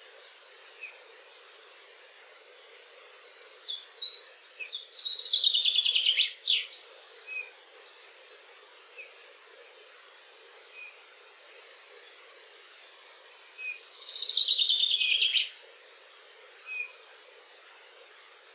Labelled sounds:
Common Chaffinch (Fringilla coelebs)